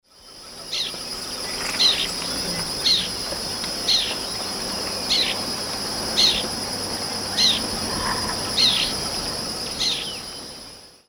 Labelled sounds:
Olive-crowned Yellowthroat (Geothlypis semiflava)
- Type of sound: call
- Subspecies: semiflava
- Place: El Oro: Reserva Buenaventura 9 km WNW Piñas, Ecuador
- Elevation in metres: 900